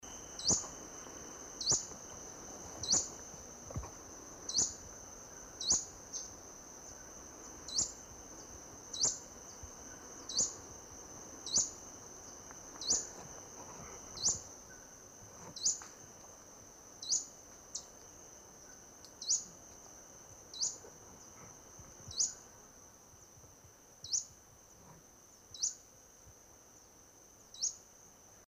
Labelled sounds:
Plain Xenops (Xenops minutus)
- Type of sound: call
- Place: Arroyo Yprana, RN Bosque Mbaracayú, Canindeyú, Paraguay
- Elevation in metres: 190
- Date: 1996-08-22 15:55